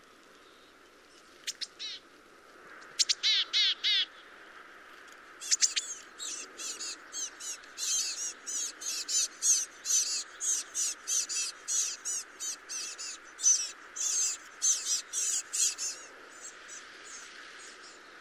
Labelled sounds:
Grey-headed Chickadee (Poecile cinctus)
- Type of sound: call